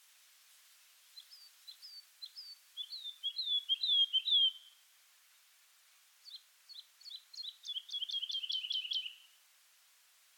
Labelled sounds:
Woodlark (Lullula arborea)
- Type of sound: song
- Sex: male
- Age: adult
- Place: Noteć Forest, Greater Poland Voivodeship, Poland
- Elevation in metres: 70
- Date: 2022-03-22 12:00
- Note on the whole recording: sits on pine branch, on the edge of forest & forest clearings